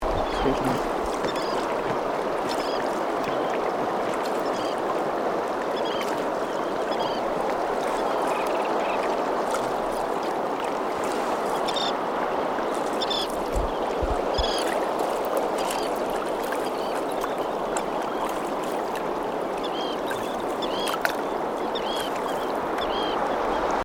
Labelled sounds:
Small Pratincole (Glareola lactea)
- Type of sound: song
- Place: Nameri National Park, Assam, India
- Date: 2009-02-08
- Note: Large group on riverine island in Bhorelli River